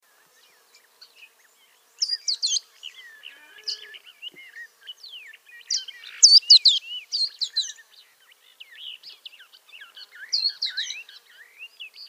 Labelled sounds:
Grey Thrasher (Toxostoma cinereum)
- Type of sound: song
- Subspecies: cinereum
- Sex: male
- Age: adult
- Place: San Zacarias, S of San Ignacio, Baja California Sur, Mexico
- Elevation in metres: 100
- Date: 2021-04-24 10:56
- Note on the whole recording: probably the same bird as earlier this morning; interval shortened at 1:08 (gradually gets good then), then 1 m up on a low branch, gradually working its way up to 7 m up inside a tree in a wash, its mate down below it the whole time, quivering her wings a couple of times; quality variable (other birds, cars), but often good